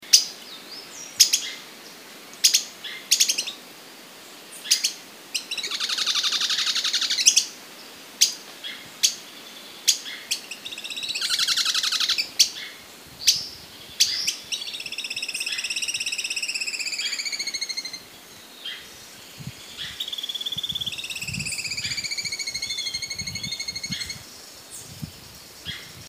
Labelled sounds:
Rufous-breasted Leaftosser (Sclerurus scansor)
- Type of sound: call, song
- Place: Estrada do Mingú, Rio Acima, Minas Gerais, Brazil
- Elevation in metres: 1000
- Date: 2011-10-26 06:11
- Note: Semideciduous forest. Bird in the understory